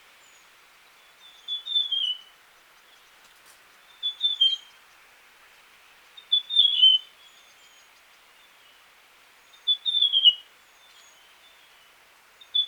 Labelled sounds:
Olive-flanked Ground Robin (Cossypha anomala)
- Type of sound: song
- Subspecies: anomala
- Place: Minunu Hut, Mt. Mulanje, Southern Region, Malawi
- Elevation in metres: 2000
- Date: 2023-09-30